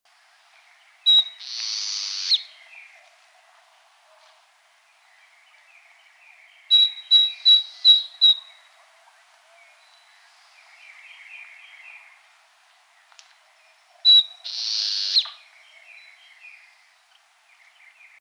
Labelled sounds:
Ochre-rumped Antbird (Drymophila ochropyga)
- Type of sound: song
- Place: Pindobas IV, Conceicao do Castelo-ES, Espírito Santo, Brazil
- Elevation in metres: 1100
- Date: 2004-09-06 00:00